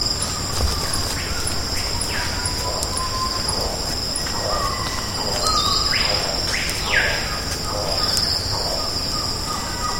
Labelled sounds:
Gould's Toucanet (Selenidera gouldii)
- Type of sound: song
- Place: Floresta Nacional do Tapajós, Bacia 165, Santarem, Para, Brazil
- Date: 2010-12-14